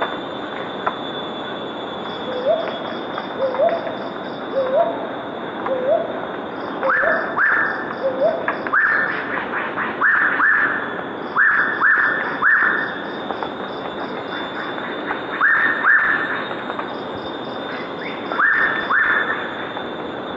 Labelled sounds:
Brown Hawk-Owl (Ninox scutulata)
- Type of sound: song